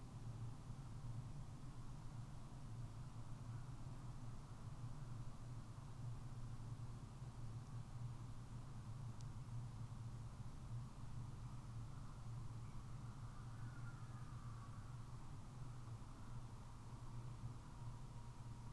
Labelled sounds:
Tawny Owl (Strix aluco)
- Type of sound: call